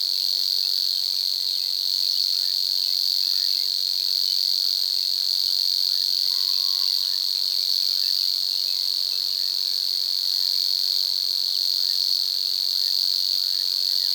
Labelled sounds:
Savi's Warbler (Locustella luscinioides)